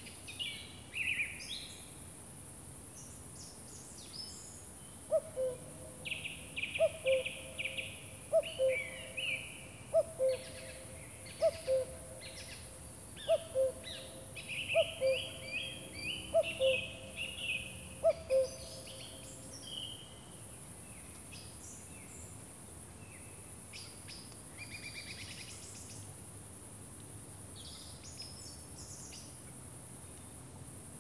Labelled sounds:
Common Cuckoo (Cuculus canorus)